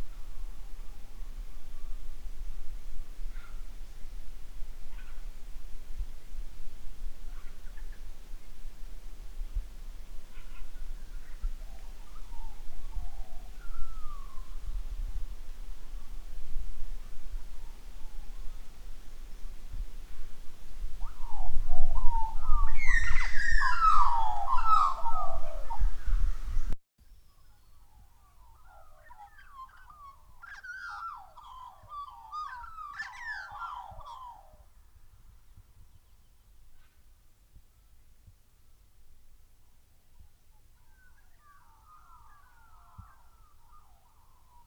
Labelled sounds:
Australian Magpie (Gymnorhina tibicen)